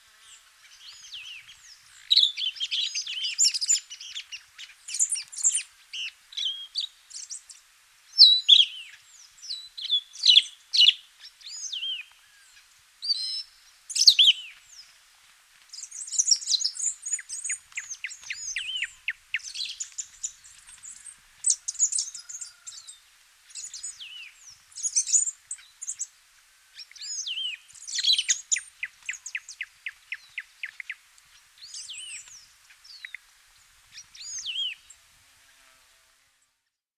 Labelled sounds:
Andean Slaty Thrush (Turdus nigriceps)
- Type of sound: song
- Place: Abra Porculla, Piura, Peru
- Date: 2007-12-26 07:10
- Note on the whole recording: ID certainty 90%. (Archiv. tape 522 side A track 16 seq. A)